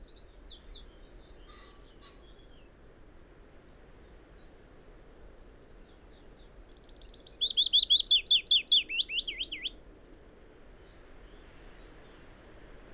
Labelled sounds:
Willow Warbler (Phylloscopus trochilus)
- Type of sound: song